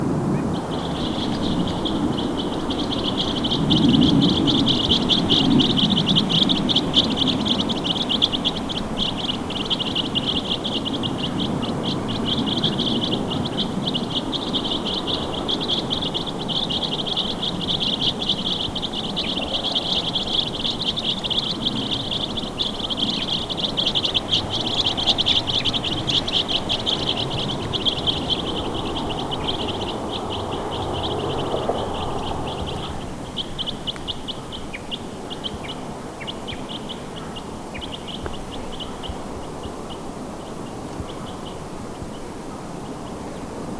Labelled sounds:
Red Crossbill (Loxia curvirostra)
- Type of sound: call, flight call
- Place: Cypress Picnic Area, Mount Lemmon, Pima County, Arizona, United States
- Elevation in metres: 1800
- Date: 2018-02-14 08:53
- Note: Type 6 red crossbill flight calls and "toop" calls made by a flock of about 20 crossbills as they were flying off. For most of the recording, I tracked the flock in flight, but then I swung the mic over to a small number of crossbills that hadn't flushed and recorded them as they perched in trees and also flew off. Equipment: Sony PCM-M10 recorder and a Sennheiser ME67 microphone. Edits to the file: trimmed and normalized to -3 dB